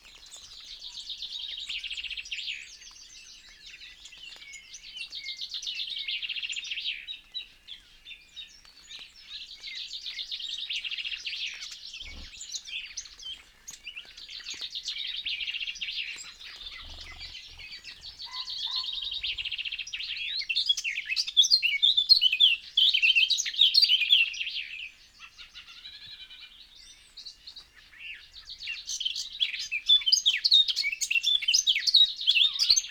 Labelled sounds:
Eurasian Blackcap (Sylvia atricapilla)
- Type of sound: song